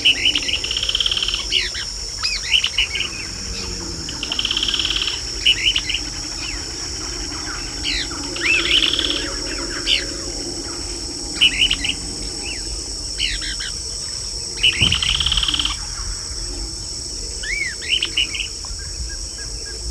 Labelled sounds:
Large Elaenia (Elaenia spectabilis)
- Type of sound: song